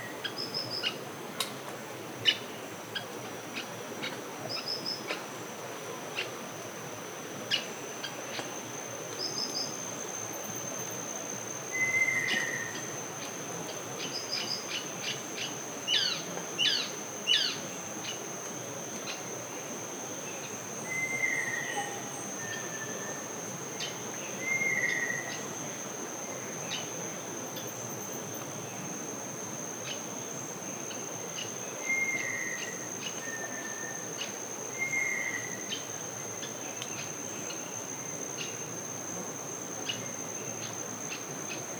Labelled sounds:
Ochre-bellied Flycatcher (Mionectes oleagineus)
- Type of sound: call